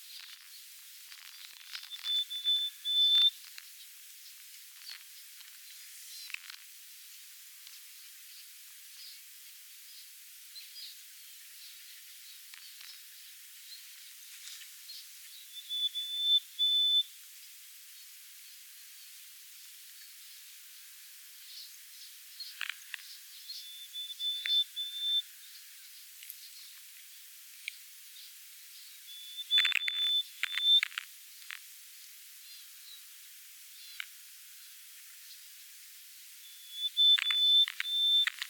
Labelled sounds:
Pied Honeyeater (Certhionyx variegatus)
- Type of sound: song